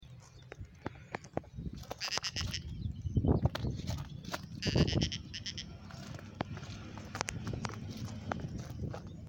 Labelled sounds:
Snail Kite (Rostrhamus sociabilis)
- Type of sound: call, flight call
- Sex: female
- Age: adult
- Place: Sucre (near Cagua), Sucre, Aragua, Venezuela
- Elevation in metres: 460
- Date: 2020-05-30 10:00